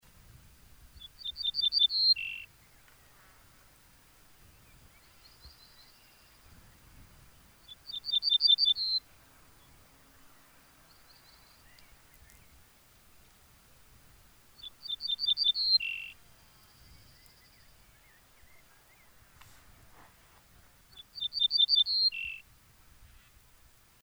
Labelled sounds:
Ortolan Bunting (Emberiza hortulana)
- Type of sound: song
- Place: Creu de Sant Bernat_Anoia, Catalunya, Spain
- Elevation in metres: 700
- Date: 2010-06-02 13:20